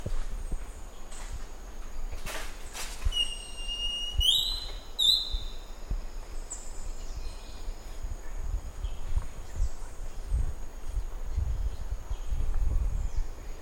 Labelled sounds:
Northern Schiffornis (Schiffornis veraepacis)
- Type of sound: song
- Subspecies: rosenbergi
- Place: Rio Silanche, Pedro Vicente Maldonado, Pichincha, Ecuador
- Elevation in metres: 400
- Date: 2014-11-19 09:00